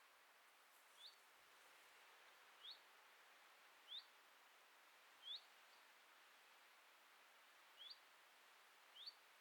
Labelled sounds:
Common Chiffchaff (Phylloscopus collybita)
- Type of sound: call
- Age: adult
- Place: Port-le-Grand, Somme, Hauts-de-France, France
- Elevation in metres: 10
- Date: 2020-04-04 9:31